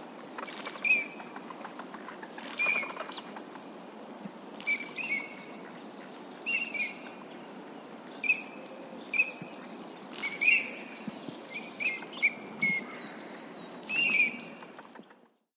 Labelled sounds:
Eurasian Teal (Anas crecca)
- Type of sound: call